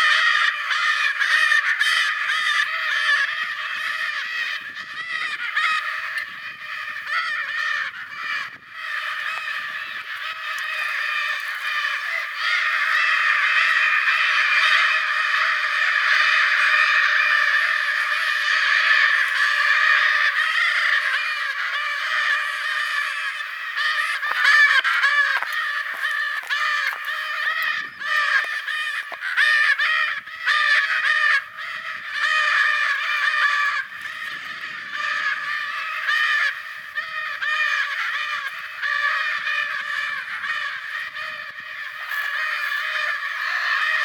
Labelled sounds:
Lear's Macaw (Anodorhynchus leari)
- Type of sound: call